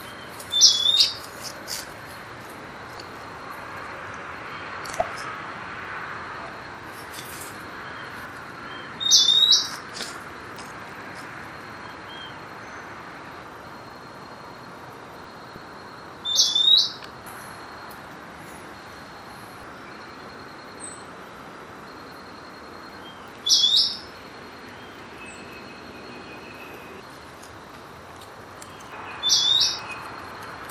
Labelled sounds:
Forest Elaenia (Myiopagis gaimardii)
- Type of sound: call, song
- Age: adult
- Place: Setor Samambaia, mata seca, perto da UFG-Agronomia, Goiânia-Goiás, Brazil
- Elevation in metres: 750
- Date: 2021-05-20 7:27